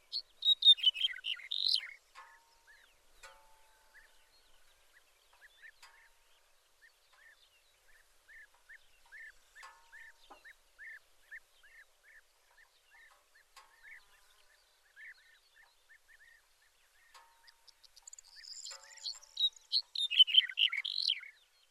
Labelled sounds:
Black-headed Bunting (Emberiza melanocephala)
- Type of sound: song